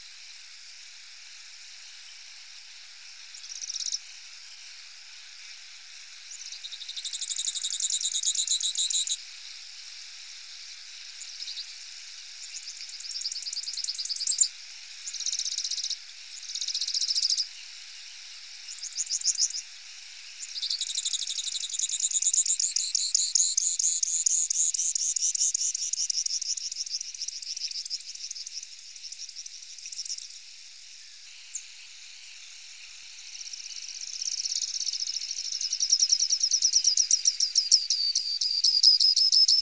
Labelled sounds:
Grassland Yellow Finch (Sicalis luteola)
- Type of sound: song